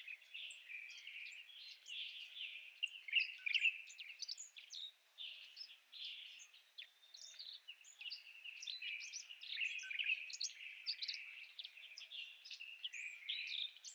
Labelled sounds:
Black-faced Bunting (Emberiza spodocephala)
- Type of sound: subsong